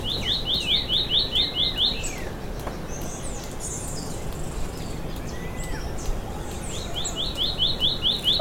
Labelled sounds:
Scrub Greenlet (Hylophilus flavipes)
- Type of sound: song
- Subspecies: flavipes
- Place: Anapoima, Cundinamarca, Colombia
- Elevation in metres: 700
- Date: 2017-11-06 07:53